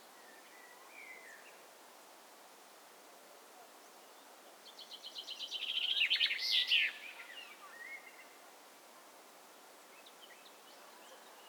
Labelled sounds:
Common Chaffinch (Fringilla coelebs)